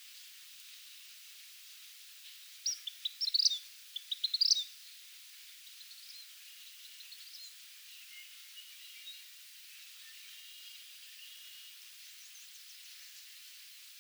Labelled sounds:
Vermilion Flycatcher (Pyrocephalus obscurus)